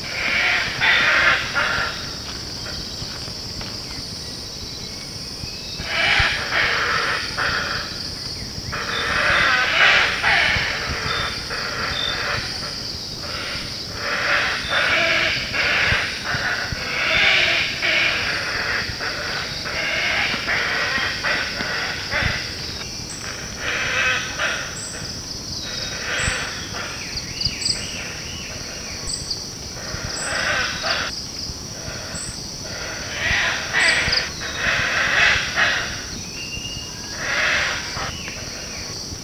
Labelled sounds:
Black Hornbill (Anthracoceros malayanus)
- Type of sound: call